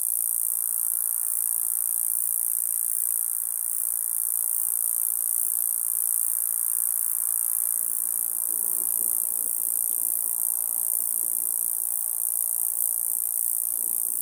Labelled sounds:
Heath Bushcricket (Gampsocleis glabra)
- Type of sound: calling song